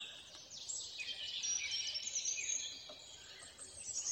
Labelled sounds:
Short-toed Treecreeper (Certhia brachydactyla)
- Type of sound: song
- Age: adult
- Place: Stružani, Općina Oprisavci, Brodsko-posavska županija, Croatia
- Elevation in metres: 90
- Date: 2021-03-13 07:30